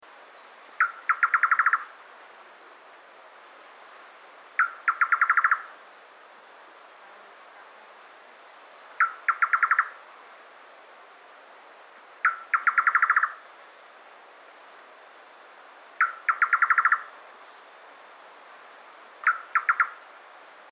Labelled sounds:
Madagascar Nightjar (Caprimulgus madagascariensis)
- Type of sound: song
- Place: Ifaty, Moosa park, Madagascar
- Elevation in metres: 10
- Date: 2019-08-04